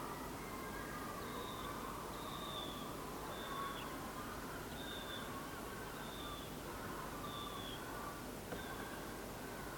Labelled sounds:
Dunlin (Calidris alpina)
- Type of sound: call, flight call, nocturnal flight call
- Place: Filey, North Yorkshire, England, United Kingdom
- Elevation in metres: 40
- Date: 2022-05-06 02:45